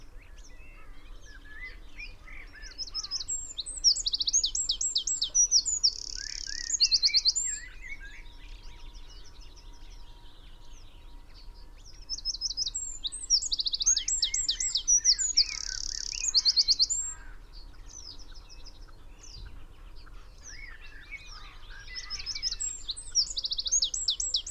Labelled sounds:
Eurasian Wren (Troglodytes troglodytes)
- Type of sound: song
- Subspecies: troglodytes
- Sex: male
- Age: adult
- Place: Ryedale District (near Helperthorpe), North Yorkshire, England, United Kingdom
- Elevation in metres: 80
- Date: 0020-04-19 05:53
- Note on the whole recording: Wren song ... xlr mics in SASS to Zoom H5 ... not filtered ... background noise ... SASS wedged in crook of tree ... taken from extended recording